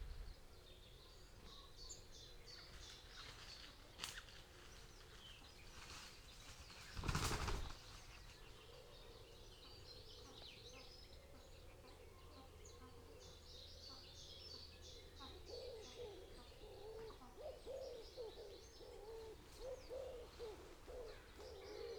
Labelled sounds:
Common Chiffchaff (Phylloscopus collybita)
- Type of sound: song